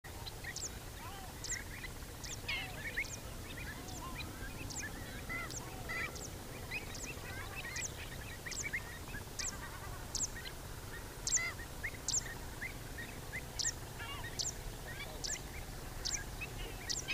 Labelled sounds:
Zitting Cisticola (Cisticola juncidis)
- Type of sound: song
- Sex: male
- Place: salinas de bonanza, sanlúcar de barrameda, cádiz, andalucía, Spain
- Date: 2016-06-18
- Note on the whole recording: Grabado en una zona de tarajes a la orilla de lrío y cerca de una zona abierta de praderas de almajo